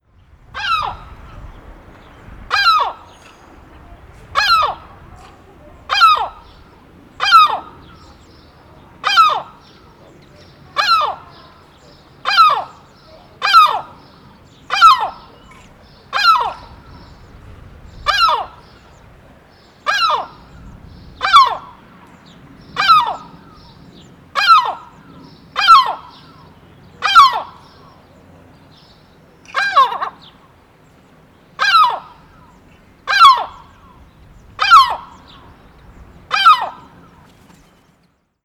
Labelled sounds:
Yellow-legged Gull (Larus michahellis)
- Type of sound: call
- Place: Bergantiños (near Laxe), A Coruña, Galicia, Spain
- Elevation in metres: 10
- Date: 2017-07-05 16:00